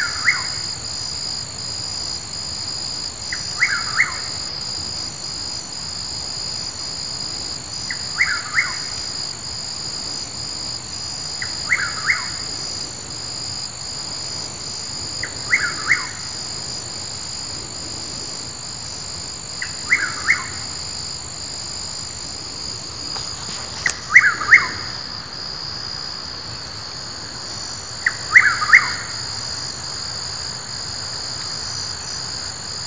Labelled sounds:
Chuck-will's-widow (Antrostomus carolinensis)
- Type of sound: call